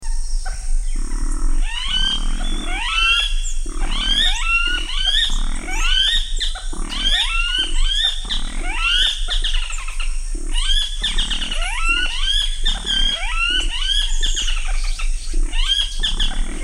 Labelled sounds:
Blackish Rail (Pardirallus nigricans)
- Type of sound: duet
- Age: adult
- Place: Reserva Ecológica dos Petroleiros, Tinguá, Nova Iguaçu, RJ, Brazil
- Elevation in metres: 95
- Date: 2020-08-16 11:00